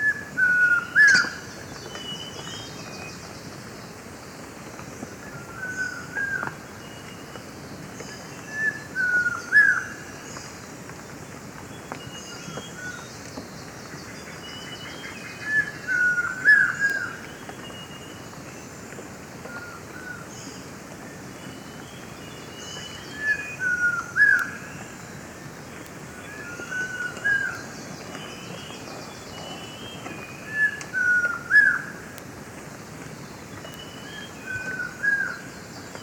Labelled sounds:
Chestnut-crowned Antpitta (Grallaria ruficapilla)
- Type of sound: song